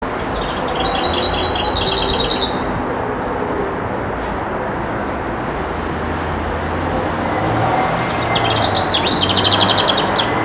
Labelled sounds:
Lesser Whitethroat (Curruca curruca)
- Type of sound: song
- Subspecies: curruca
- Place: Площадь Республики (near Cheboksary), gorod Cheboksary, Chuvashia, Russian Federation
- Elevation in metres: 100
- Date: 2015-06-09 09:00